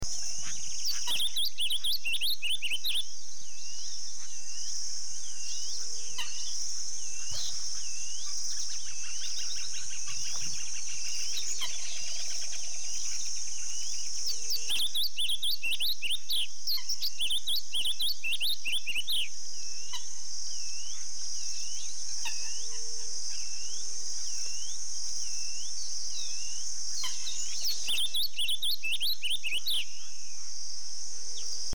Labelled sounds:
Southern Yellowthroat (Geothlypis velata)
- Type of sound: song
- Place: Reserva Ecológica de Guapiaçu, RJ, Brazil
- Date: 2006-10-18 9:01